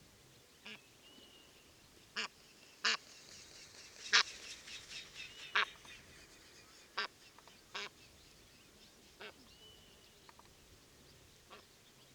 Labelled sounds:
Greylag Goose (Anser anser)
- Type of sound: flight call, Stiffling calls
- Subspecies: rubrirostris
- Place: Zavkhan, Uvs, Mongolia
- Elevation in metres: 1100
- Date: 2022-09-05 18:30